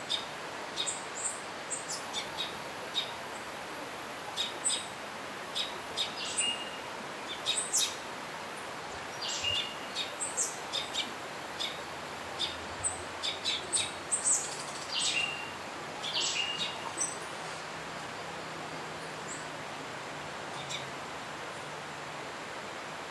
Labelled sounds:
Lemon-rumped Tanager (Ramphocelus icteronotus)